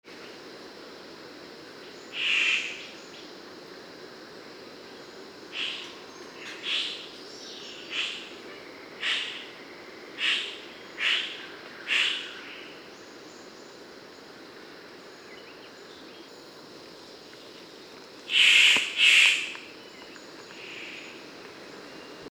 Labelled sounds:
Victoria's Riflebird (Ptiloris victoriae)
- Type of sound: call
- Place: Mt Lewis, Atherton Tableland, Qld, Australia
- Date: 2011-12-23 08:42
- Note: Call from a young male